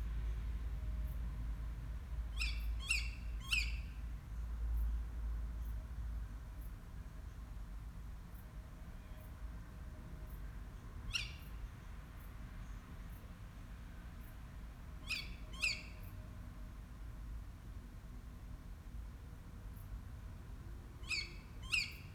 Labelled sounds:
Tawny Owl (Strix aluco)
- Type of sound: alarm call